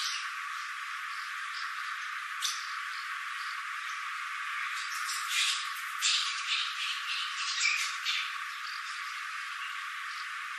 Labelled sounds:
Common House Martin (Delichon urbicum)